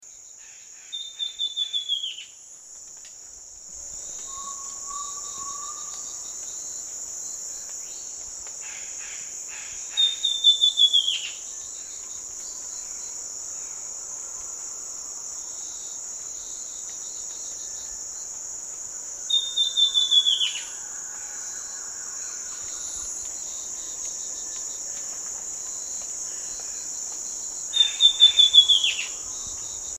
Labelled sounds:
Southern Chestnut-tailed Antbird (Sciaphylax hemimelaena)
- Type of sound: song
- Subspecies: hemimelaena
- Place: AM Peru Manu Wildlife Center, Peru
- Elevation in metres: 250